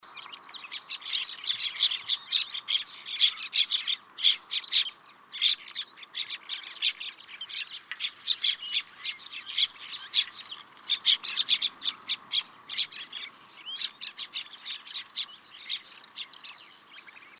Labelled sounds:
Red-headed Finch (Amadina erythrocephala)
- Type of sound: call
- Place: Etosha National Park, Namibia
- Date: 2016-11-13 15:00